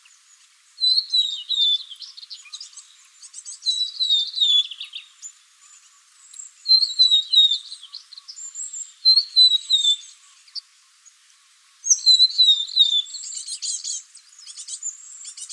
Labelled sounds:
Willow Tit (Poecile montanus)